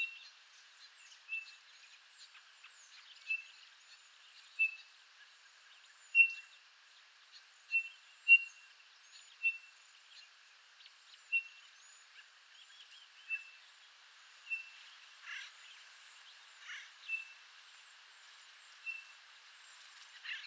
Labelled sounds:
Townsend's Solitaire (Myadestes townsendi)
- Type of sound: call